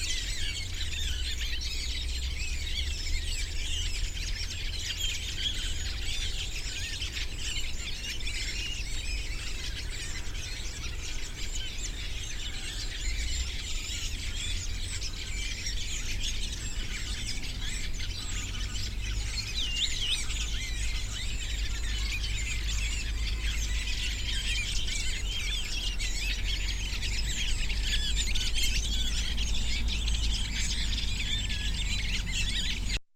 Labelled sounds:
Redwing (Turdus iliacus)
- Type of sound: call